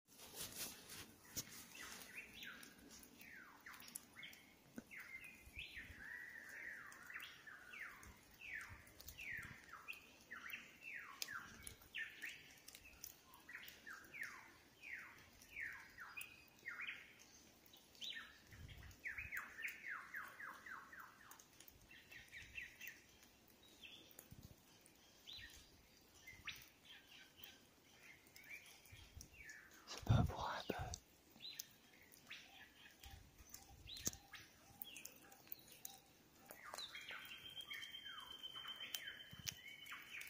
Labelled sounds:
Superb Lyrebird (Menura novaehollandiae)
- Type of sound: call, song
- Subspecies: novaehollandiae
- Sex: male
- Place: Faulconbridge, Blue Mountains City Council, New South Wales, Australia
- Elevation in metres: 480
- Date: 2018-10-12 07:41